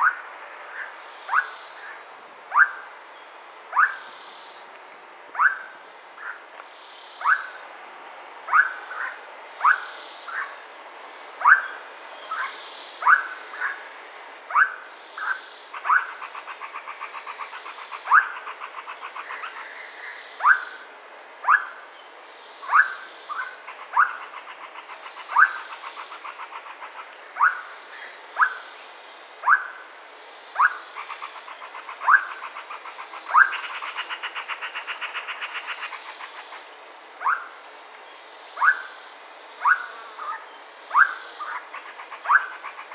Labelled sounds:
Rusty-cheeked Scimitar Babbler (Erythrogenys erythrogenys)
- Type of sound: call
- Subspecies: ferrugilatus
- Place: Kaski (near Sarangkot), Gandaki, Western Region, Nepal
- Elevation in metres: 1400
- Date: 2023-10-31 12:06
- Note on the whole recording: Same group as XC843989